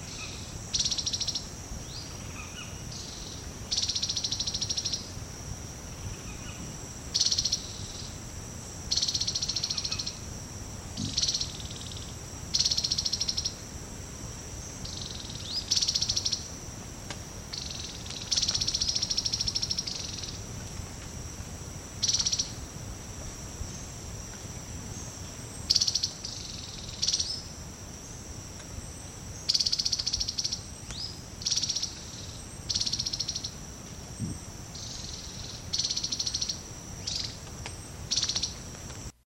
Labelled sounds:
Grey-bellied Antbird (Ammonastes pelzelni)
- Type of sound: rattles